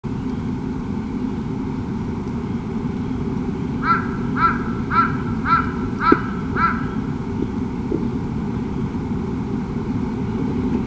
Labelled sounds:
Large-billed Crow (Corvus macrorhynchos)
- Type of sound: call
- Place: Khasansky District, Primorsky Krai, Russian Federation
- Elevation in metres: 60
- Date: 2016-04-11 08:00